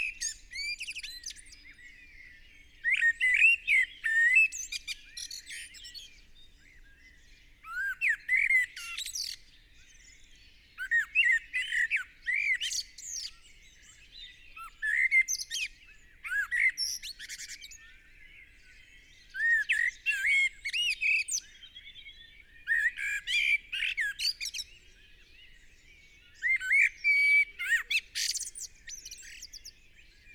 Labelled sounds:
Common Blackbird (Turdus merula)
- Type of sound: song
- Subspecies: merula
- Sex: male
- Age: adult
- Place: Ryedale District (near Helperthorpe), North Yorkshire, England, United Kingdom
- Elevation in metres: 80
- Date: 2020-04-09 06:29